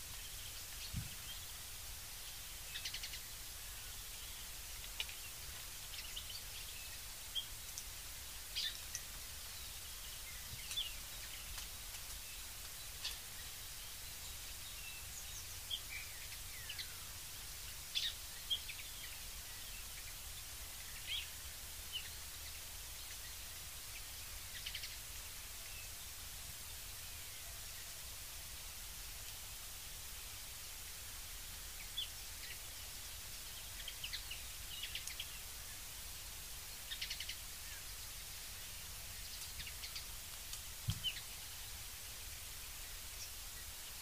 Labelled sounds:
Common Linnet (Linaria cannabina)